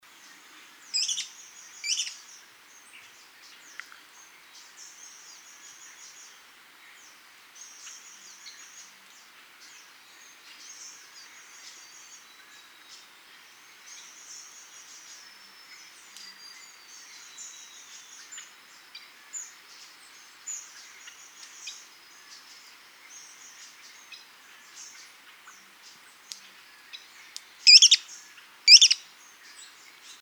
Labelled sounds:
Serra do Mar Tyrannulet (Phylloscartes difficilis)
- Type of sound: song
- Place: Road to Pedra do Baú, Campos do Jordão, SP, Brazil
- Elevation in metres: 1700
- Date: 2002-04-03 06:17
- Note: montane forest edge - same bird as in XC283237